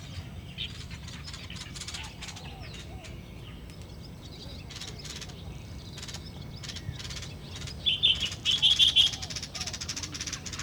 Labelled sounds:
Light-vented Bulbul (Pycnonotus sinensis)
- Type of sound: call, song
- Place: Donju Island, Matzu, Taiwan
- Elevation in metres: 70
- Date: 2018-05-25 06:32